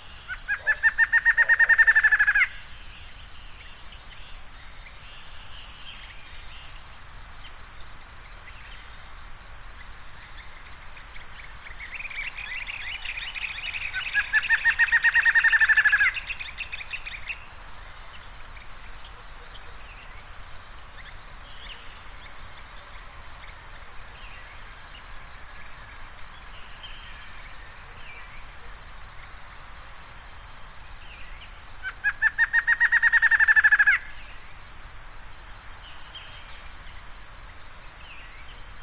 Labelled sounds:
Chestnut-backed Antshrike (Thamnophilus palliatus)